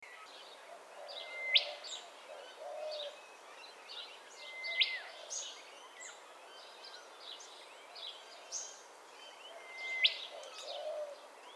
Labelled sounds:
Rufous Whistler (Pachycephala rufiventris)
- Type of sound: song
- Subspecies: rufiventris
- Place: Athelstone, Campbelltown City Council, South Australia, Australia
- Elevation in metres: 200
- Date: 2018-12-09 10:00